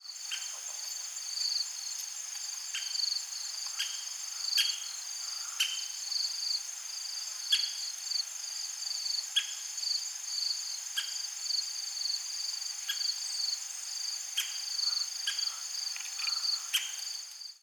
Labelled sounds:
White-backed Woodpecker (Dendrocopos leucotos)
- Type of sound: call
- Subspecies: owstoni
- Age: adult
- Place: Amami Ōshima (near Amami), Kagoshima, Japan
- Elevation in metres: 170
- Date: 2014-08-31 08:00